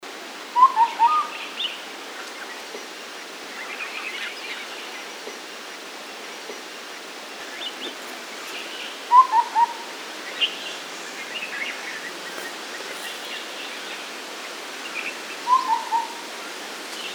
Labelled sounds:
Indian Scimitar Babbler (Pomatorhinus horsfieldii)
- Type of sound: song
- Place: Mount Abu Hills, Sirohi, Rajasthan, India
- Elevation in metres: 1100
- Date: 2014-01-18 11:54
- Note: One of the same group of birds (5 or so) as on XC165868